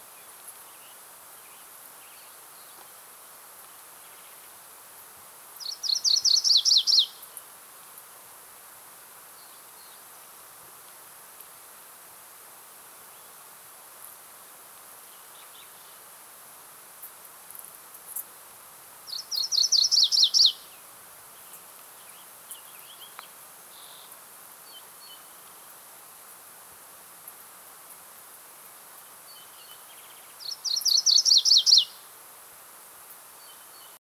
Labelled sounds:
MacGillivray's Warbler (Geothlypis tolmiei)
- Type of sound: song